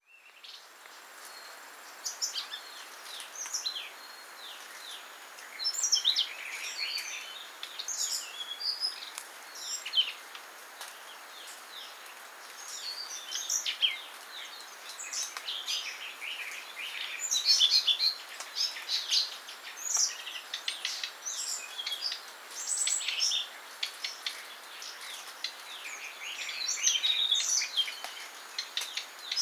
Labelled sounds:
Hill Blue Flycatcher (Cyornis whitei)
- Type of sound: call, song, subsong
- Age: adult
- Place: Ban Kaeng, Si Satchanalai District, Sukhothai, Thailand
- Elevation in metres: 180
- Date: 2021-12-29 08:00